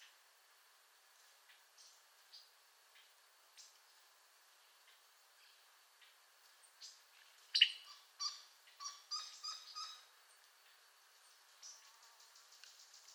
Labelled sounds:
Summer Tanager (Piranga rubra)
- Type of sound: call